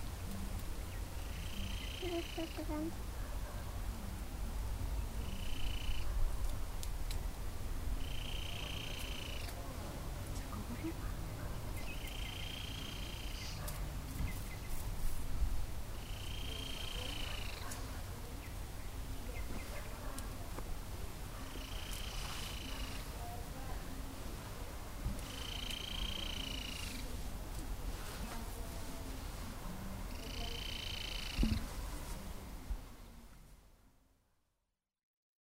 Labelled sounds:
Des Murs's Wiretail (Sylviorthorhynchus desmurii)